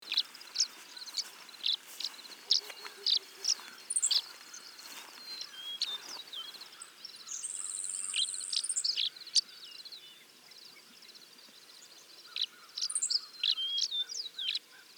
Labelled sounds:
Tree Swallow (Tachycineta bicolor)
- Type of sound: call
- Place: Afton State Park, Washington County, Minnesota, United States
- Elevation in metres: 240
- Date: 2016-06-05 5:31
- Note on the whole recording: Soft twittering calls from a bird perched on a signpost along a prairie trail. Clear and cool morning just after sunrise